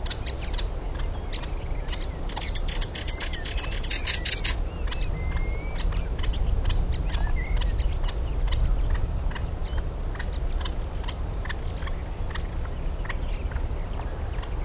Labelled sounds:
Barbary Partridge (Alectoris barbara)
- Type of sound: alarm call